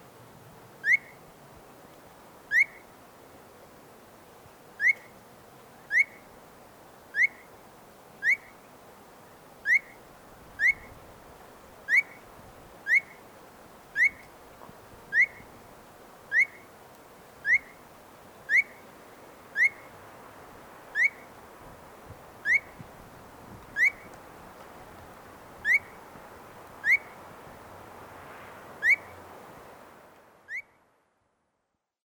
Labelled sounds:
Phainopepla (Phainopepla nitens)
- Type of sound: call